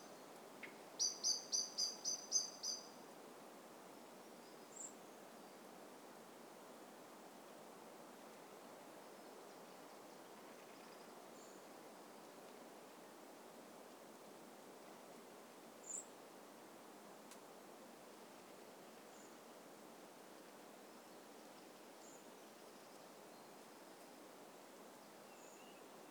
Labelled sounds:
Common Blackbird (Turdus merula)